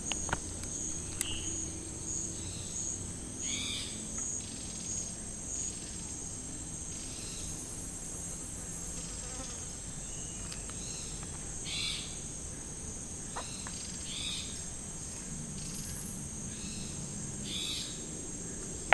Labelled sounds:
Chestnut-backed Antbird (Poliocrania exsul)
- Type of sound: call
- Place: La Selva, Costa Rica
- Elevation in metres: 50
- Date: 2018-03-12 15:30